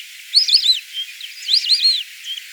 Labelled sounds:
White-faced Whistling Duck (Dendrocygna viduata)
- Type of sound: call
- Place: Kilombero river (sailing on the river), near Ifakara bridge, Ulanga, Morogoro Region, Tanzania
- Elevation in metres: 245
- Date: 2019-06-30 07:57